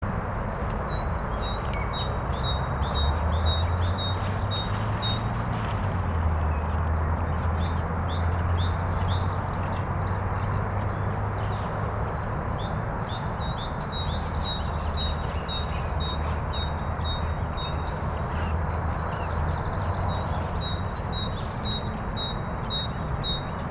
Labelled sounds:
Great Tit (Parus major)
- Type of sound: song
- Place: Cheboksary, Gorod Cheboksary, Chuvashia, Russian Federation
- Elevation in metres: 180
- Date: 2020-04-14 16:30